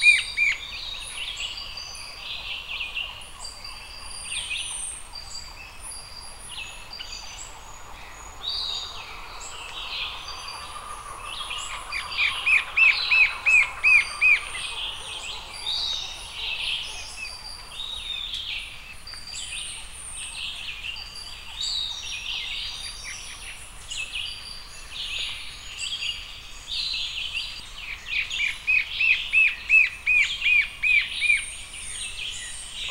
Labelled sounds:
Silvery-flanked Antwren (Myrmotherula luctuosa)
- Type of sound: song